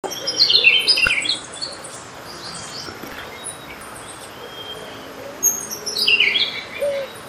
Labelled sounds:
Buff-throated Saltator (Saltator maximus)
- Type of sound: song
- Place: Reserva do Setor Sítio de Recreio Caraíbas-Goiânia, Goiás, Brazil
- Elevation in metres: 750
- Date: 2018-06-25 8:14